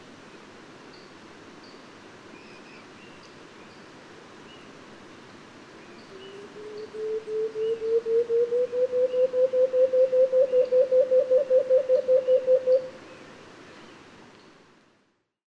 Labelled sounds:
Chestnut-throated Huet-huet (Pteroptochos castaneus)
- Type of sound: song